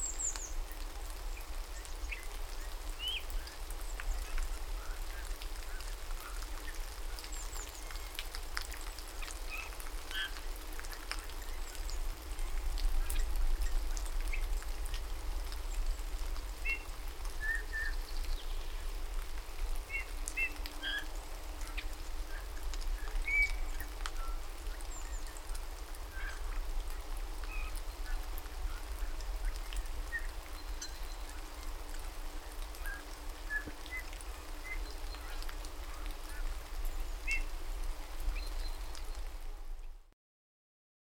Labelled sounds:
Eurasian Bullfinch (Pyrrhula pyrrhula)
- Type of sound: song